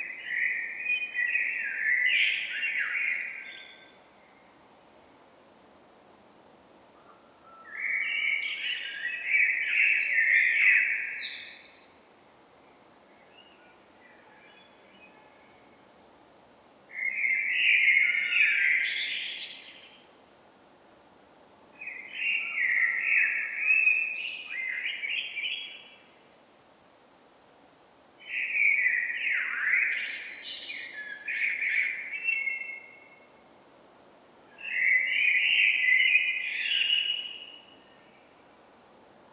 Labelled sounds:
Common Blackbird (Turdus merula)